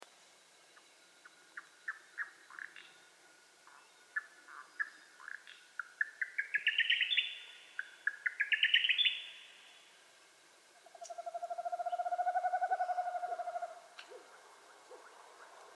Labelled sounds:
Buff-collared Nightjar (Antrostomus ridgwayi)
- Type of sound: song
- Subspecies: ridgwayi
- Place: Pichilingue Road, Sinaloa, Mexico
- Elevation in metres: 200
- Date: 2019-04-18 06:11